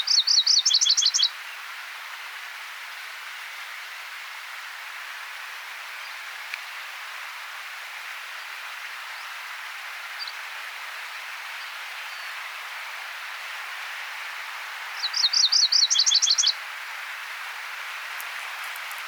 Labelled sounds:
MacGillivray's Warbler (Geothlypis tolmiei)
- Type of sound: song